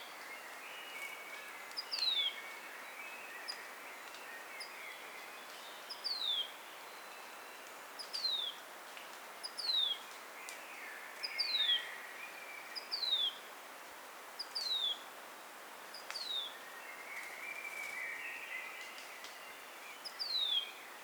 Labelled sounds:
Common Chaffinch (Fringilla coelebs)
- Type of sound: call
- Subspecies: maderensis
- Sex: male
- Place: Madeira, Portugal
- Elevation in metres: 800
- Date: 2016-04-29 15:35